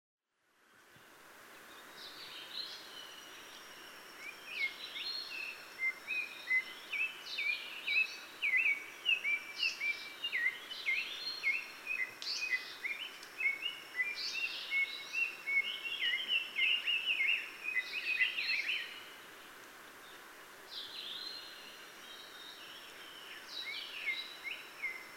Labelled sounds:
African Thrush (Turdus pelios)
- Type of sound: song
- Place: Kabompo gorge, North-Western province, Zambia
- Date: 2019-09-17 05:45